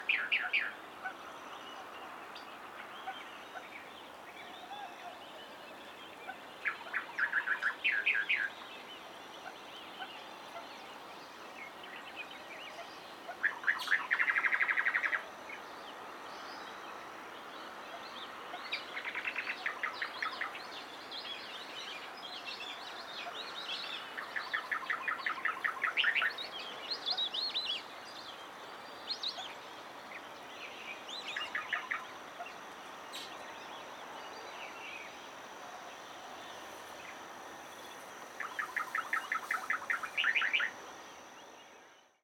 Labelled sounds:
Lesser Swamp Warbler (Acrocephalus gracilirostris)
- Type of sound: song
- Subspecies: parvus
- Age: adult
- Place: Nyarutarama Lake, Kigali City, Rwanda
- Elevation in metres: 1400
- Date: 2023-07-23 07:30